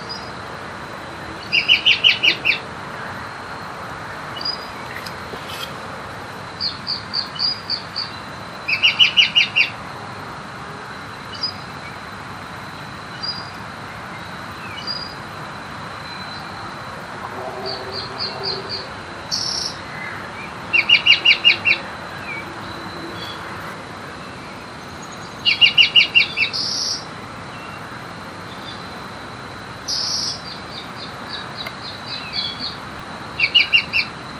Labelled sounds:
Fuscous Flycatcher (Cnemotriccus fuscatus)
- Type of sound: alarm call
- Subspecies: fuscatior
- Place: Setor Samambaia, mata seca, perto da UFG-Agronomia, Goiânia-Goiás, Brazil
- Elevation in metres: 750
- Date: 2020-05-06 7:59